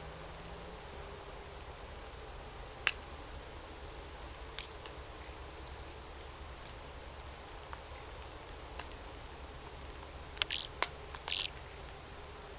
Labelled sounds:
Bohemian Waxwing (Bombycilla garrulus)
- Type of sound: song